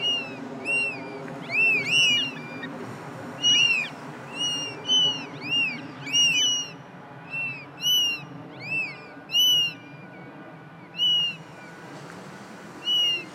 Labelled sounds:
American Oystercatcher (Haematopus palliatus)
- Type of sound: call